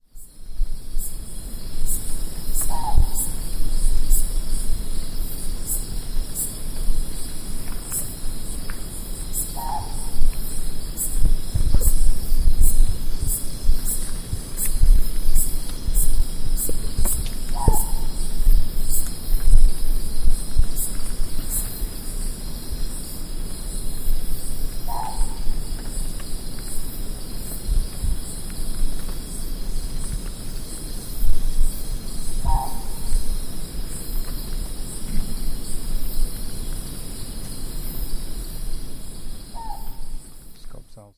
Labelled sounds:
Moluccan Scops Owl (Otus magicus)
- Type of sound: song
- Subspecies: magicus
- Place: Wamlana Logging Road, Buru, Indonesia
- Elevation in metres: 950
- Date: 2017-05-25 20:00